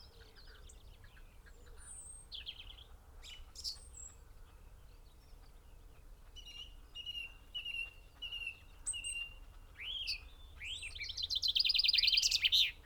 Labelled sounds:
Common Chaffinch (Fringilla coelebs)
- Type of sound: song